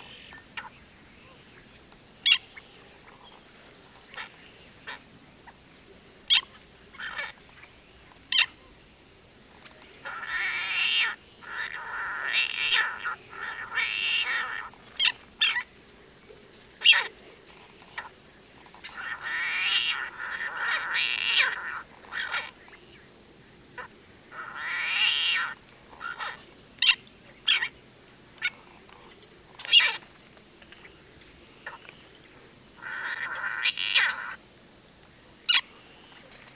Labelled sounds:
Tricolored Blackbird (Agelaius tricolor)
- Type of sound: song